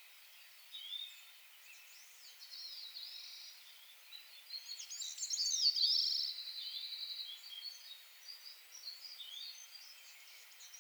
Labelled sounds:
Bicknell's Thrush (Catharus bicknelli)
- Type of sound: song